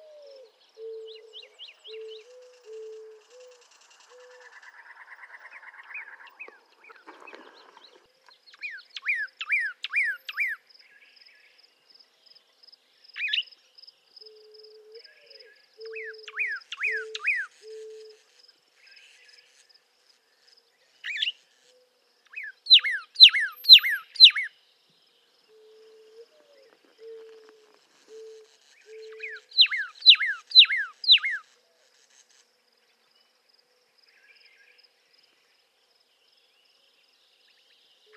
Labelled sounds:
Pyrrhuloxia (Cardinalis sinuatus)
- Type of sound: song